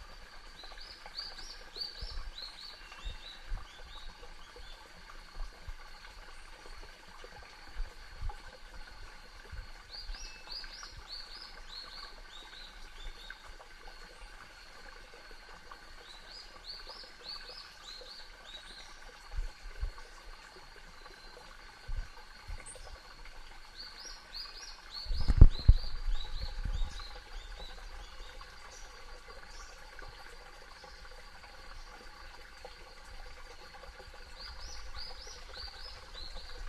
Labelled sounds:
Spot-backed Antbird (Hylophylax naevius)
- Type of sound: song